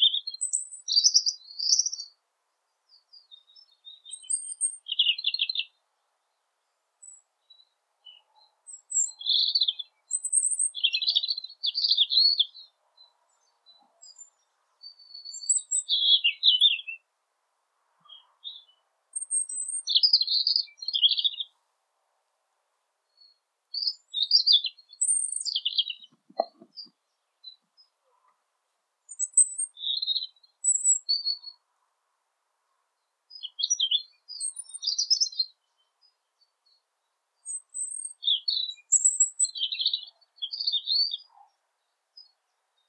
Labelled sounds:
European Robin (Erithacus rubecula)
- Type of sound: song